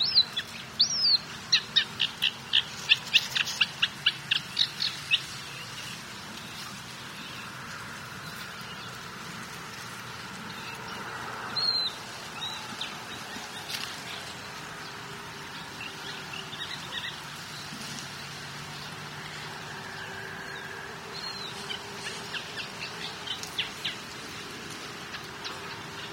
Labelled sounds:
Moustached Warbler (Acrocephalus melanopogon)
- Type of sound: song